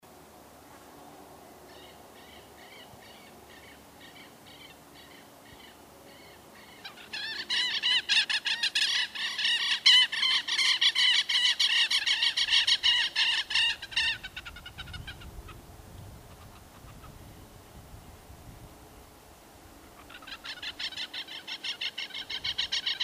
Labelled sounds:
Southern Lapwing (Vanellus chilensis)
- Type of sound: call
- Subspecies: chilensis
- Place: Las Mellizas Wetland, Los Angeles, Chile
- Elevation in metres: 300
- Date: 2010-02-24 11:00
- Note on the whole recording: Chilean name: Queltehue